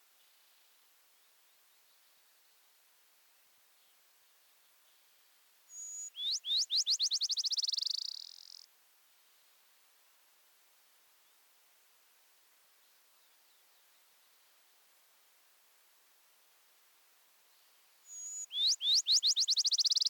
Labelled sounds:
Black-chinned Sparrow (Spizella atrogularis)
- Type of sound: song